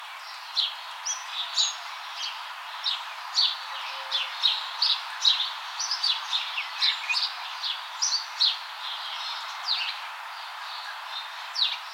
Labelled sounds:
House Sparrow (Passer domesticus)
- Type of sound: call, song
- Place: Augsburg, Vogelmauer 13, Germany
- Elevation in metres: 480
- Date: 2016-01-09 10:00
- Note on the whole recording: in city-habitat -- from my balcony ..to neighbors gardens -- sound was trapped